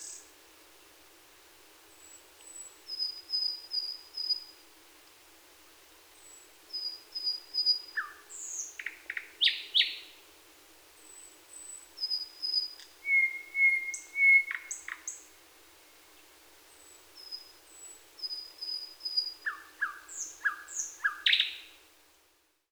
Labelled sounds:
Thrush Nightingale (Luscinia luscinia)
- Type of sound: song